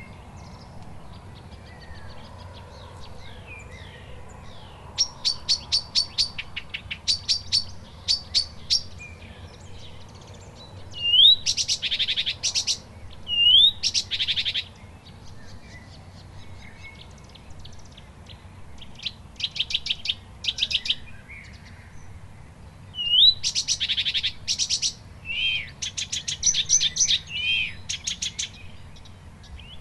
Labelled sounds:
Blyth's Reed Warbler (Acrocephalus dumetorum)
- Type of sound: song